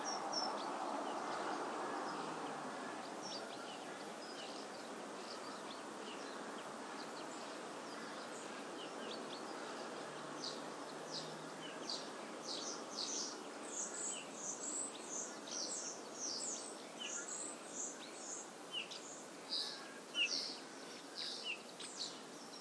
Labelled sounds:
Eurasian Bullfinch (Pyrrhula pyrrhula)
- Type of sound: flight call
- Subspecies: pileata
- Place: Knott End-on-Sea, Fylde, Lancashire, England, United Kingdom
- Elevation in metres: 0
- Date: 2018-10-29 07:56